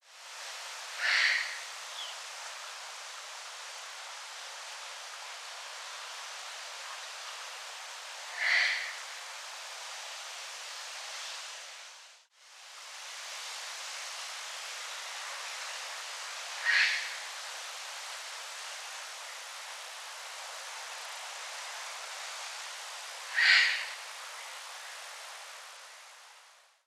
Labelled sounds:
Eclectus Parrot (Eclectus roratus)
- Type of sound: call
- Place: Iron Range National Park (near Lockhart), Queensland, Australia
- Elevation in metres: 40
- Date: 2013-07-22 15:00